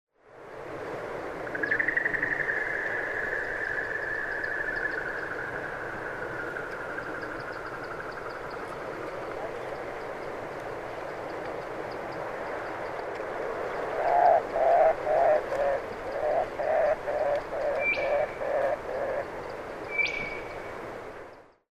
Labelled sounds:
Verreaux's Coua (Coua verreauxi)
- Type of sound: call
- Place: La Table, Toliara, Madagascar
- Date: 2012-10-17 17:30